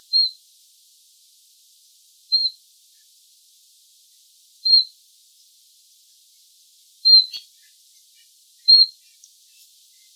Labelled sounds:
Common Chiffchaff (Phylloscopus collybita)
- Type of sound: call
- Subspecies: tristis
- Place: Mörbylånga Municipality, Kalmar County, Sweden
- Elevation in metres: 0
- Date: 2021-10-18 14:00